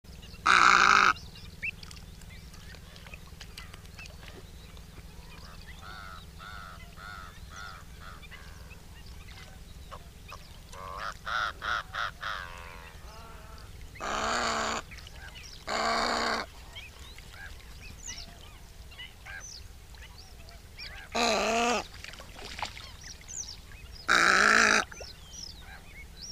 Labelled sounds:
Little Egret (Egretta garzetta)
- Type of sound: call
- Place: salinas de bonanza, sanlúcar de barrameda, cádiz, andalucía, Spain
- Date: 2016-06-18